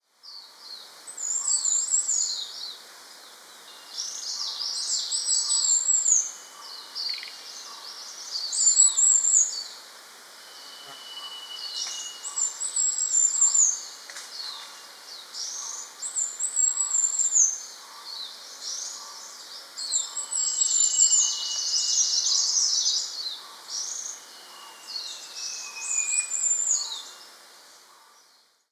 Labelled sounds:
Chestnut-crowned Warbler (Phylloscopus castaniceps)
- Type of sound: song
- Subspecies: collinsi
- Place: Doi Inthanon NP, KM42 Kew Mae Pan Area, Thailand
- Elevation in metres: 2200
- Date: 2021-03-26 16:53